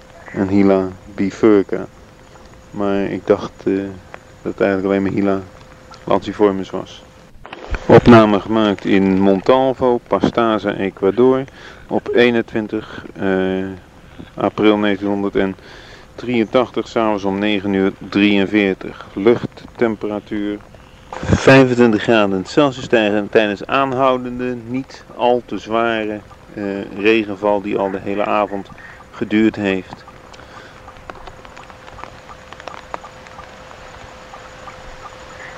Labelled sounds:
Rocket Treefrog (Boana lanciformis)